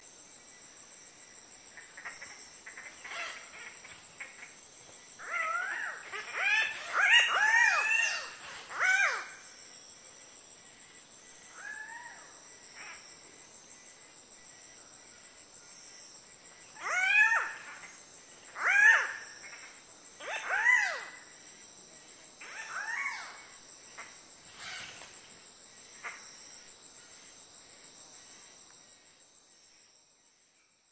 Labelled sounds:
Guianan Cock-of-the-rock (Rupicola rupicola)
- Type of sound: song
- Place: Roura, Cayenne, French Guiana
- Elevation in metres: 220
- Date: 2017-09-04 15:30
- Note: A few males singing and displaying at a lek. Females nearby